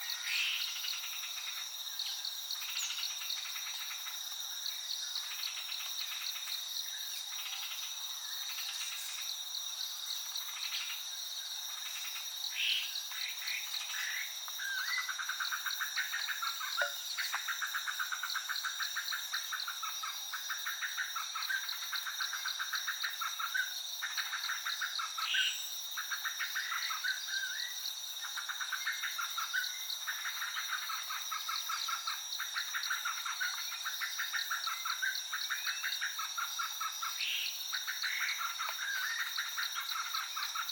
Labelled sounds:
Toro Olive Greenbul (Phyllastrephus hypochloris)
- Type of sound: song